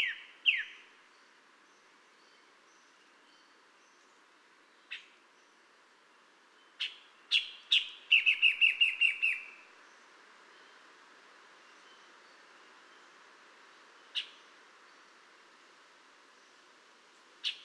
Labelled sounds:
Sharpe's Greenbul (Phyllastrephus alfredi)